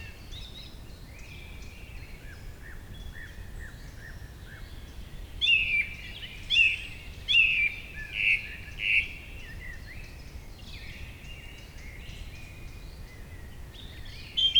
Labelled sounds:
Song Thrush (Turdus philomelos)
- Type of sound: song